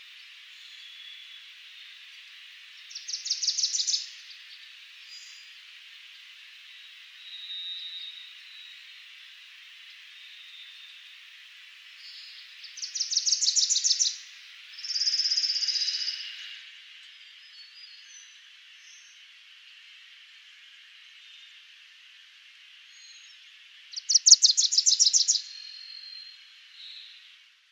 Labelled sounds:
Wilson's Warbler (Cardellina pusilla)
- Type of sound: song